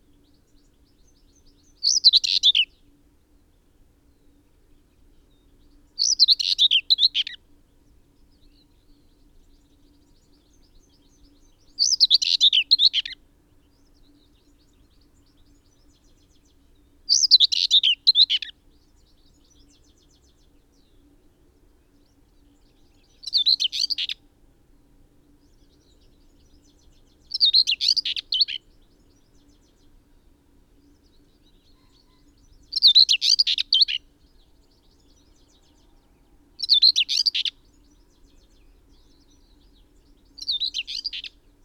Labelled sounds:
Common Whitethroat (Curruca communis)